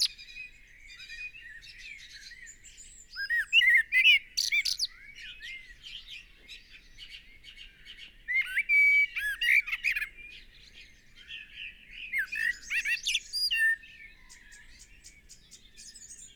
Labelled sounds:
Common Blackbird (Turdus merula)
- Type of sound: song